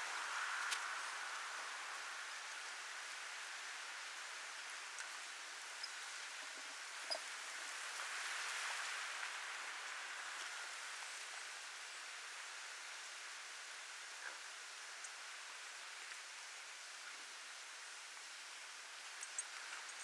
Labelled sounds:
Rusty-browed Warbling Finch (Microspingus erythrophrys)